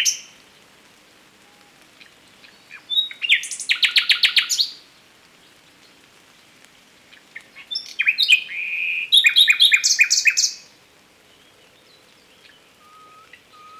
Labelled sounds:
Common Nightingale (Luscinia megarhynchos)
- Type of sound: song